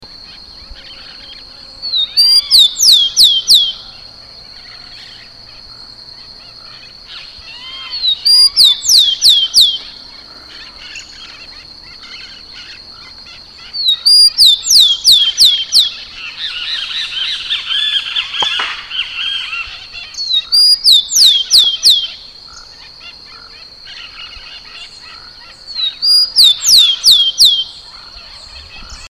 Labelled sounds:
Rufous-collared Sparrow (Zonotrichia capensis)
- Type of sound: song
- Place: São Roque de Minas, São Roque de Minas, Minas Gerais, Brazil
- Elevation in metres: 850
- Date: 2015-12-21 08:00